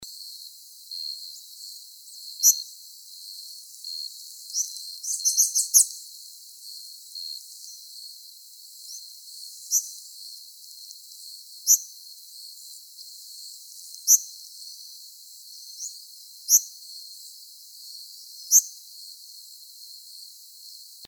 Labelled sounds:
Crowned Slaty Flycatcher (Griseotyrannus aurantioatrocristatus)
- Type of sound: call
- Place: Sumampa, Santiago del Estero, Argentina
- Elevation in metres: 240
- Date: 2015-02-22 08:30